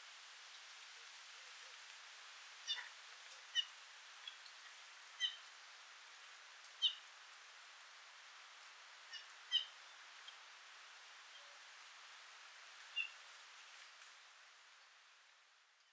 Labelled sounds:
Mosque Swallow (Cecropis senegalensis)
- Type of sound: call